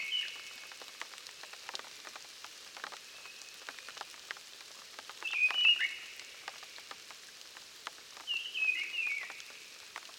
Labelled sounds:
Mistle Thrush (Turdus viscivorus)
- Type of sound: song